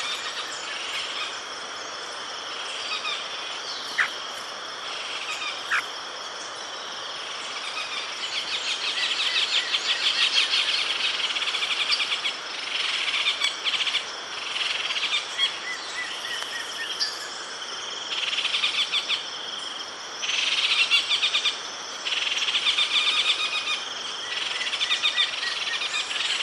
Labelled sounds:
Yellow-tufted Woodpecker (Melanerpes cruentatus)
- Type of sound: song